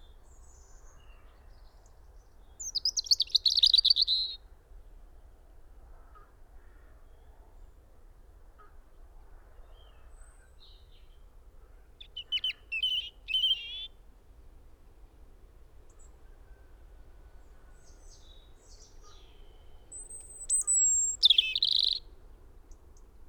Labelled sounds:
European Robin (Erithacus rubecula)
- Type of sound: song